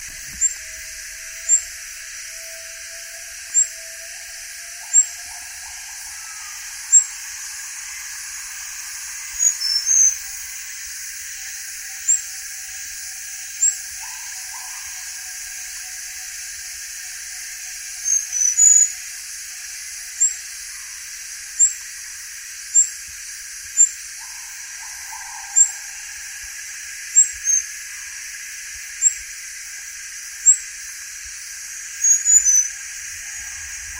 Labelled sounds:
Rufous-chested Flycatcher (Ficedula dumetoria)
- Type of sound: call, song
- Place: Borneo Rainforest Lodge, Danum Valley, Sabah, Borneo, Malaysia
- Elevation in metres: 170
- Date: 2015-04-16 09:30